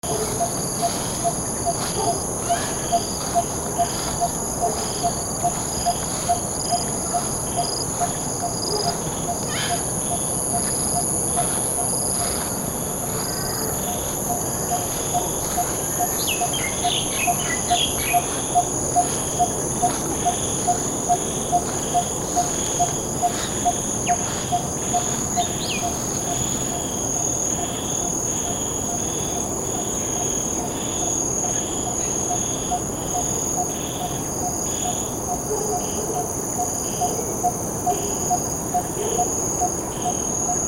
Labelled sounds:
Coppersmith Barbet (Psilopogon haemacephalus)
- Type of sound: call
- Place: Goldhill housing estate, Singapore
- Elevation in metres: 20
- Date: 2017-03-04 18:30